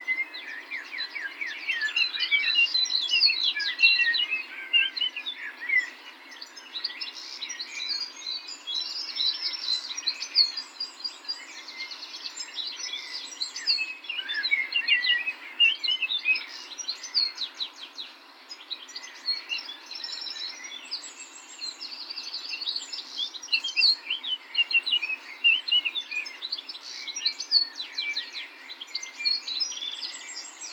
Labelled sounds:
European Goldfinch (Carduelis carduelis)
- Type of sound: call, song
- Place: Bobingen / Schwettinger -in Bayern, Germany
- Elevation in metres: 516
- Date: 2021-05-10